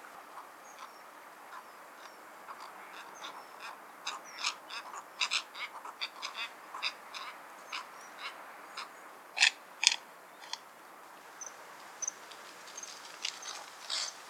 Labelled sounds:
Western Cattle Egret (Bubulcus ibis)
- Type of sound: call